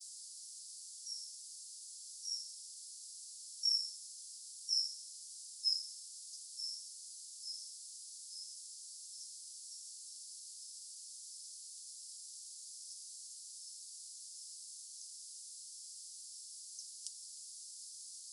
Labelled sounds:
Common Kingfisher (Alcedo atthis)
- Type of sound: call
- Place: Siebentischwald, Augsburg, Bavarian Swabia, Bavaria, Germany
- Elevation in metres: 500
- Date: 2014-07-25 14:00
- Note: in mixed forest near a little creek - sound was trapped - ID belongs to XC188954 ,955, 956, 957,958, 959,960, 961, 962